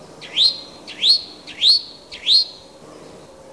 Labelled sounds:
Eastern Towhee (Pipilo erythrophthalmus)
- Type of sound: call
- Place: Dot & Brooks Evert Trail, Burlington County, NJ, United States
- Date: 1997-04-30